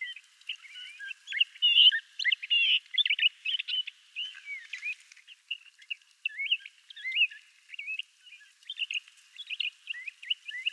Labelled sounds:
LeConte's Thrasher (Toxostoma lecontei)
- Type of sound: song